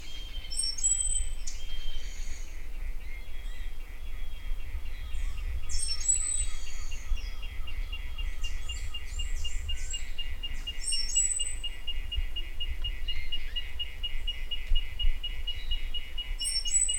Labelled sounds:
White-bellied Dacnis (Dacnis albiventris)
- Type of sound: song
- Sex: male
- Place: Cláudia, State of Mato Grosso, Brazil
- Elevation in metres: 340
- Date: 2021-10-08 10:00